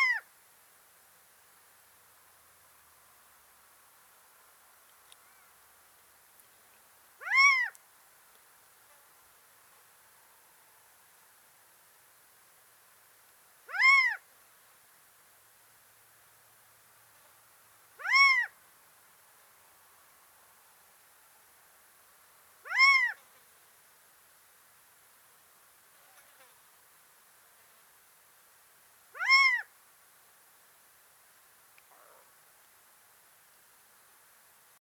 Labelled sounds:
Gambel's Quail (Callipepla gambelii)
- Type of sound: song